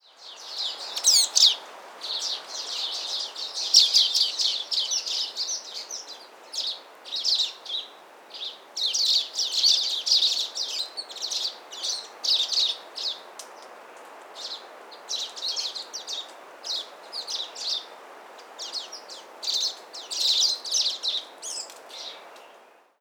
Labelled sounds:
Mauritius Grey White-eye (Zosterops mauritianus)
- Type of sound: call
- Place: Black River Gorges National Park, Plaines Wilhems District, Mauritius
- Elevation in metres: 650
- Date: 2017-10-03 15:30